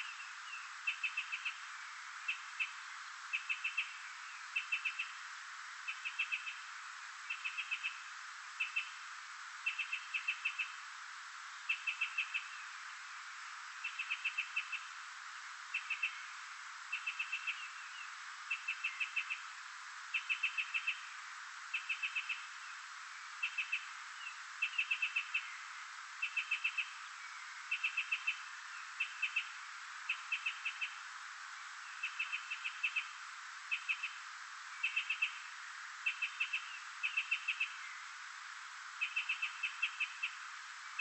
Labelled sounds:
Red Crossbill (Loxia curvirostra)
- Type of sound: call